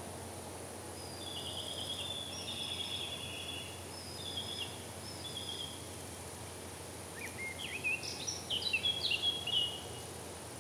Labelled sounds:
Black Kite (Milvus migrans)
- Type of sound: call